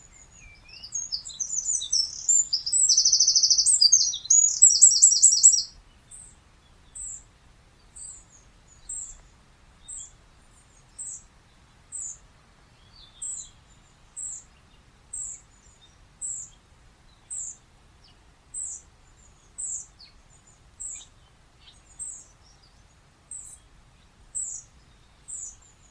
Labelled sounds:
Eurasian Wren (Troglodytes troglodytes)
- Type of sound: begging call, song
- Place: Pinhal da Gelfa (near Vila Praia de Âncora), Caminha, Viana do Castelo, Portugal
- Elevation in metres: 10
- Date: 2023-06-16 17:22